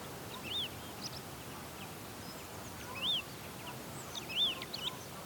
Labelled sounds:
Woodlark (Lullula arborea)
- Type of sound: flight call
- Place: Kalmthout, Antwerpen, Vlaanderen, Belgium
- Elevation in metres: 30
- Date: 2018-10-06 00:00